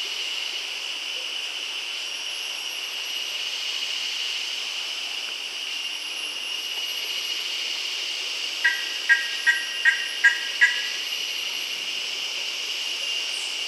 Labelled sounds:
Greater Racket-tailed Drongo (Dicrurus paradiseus)
- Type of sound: song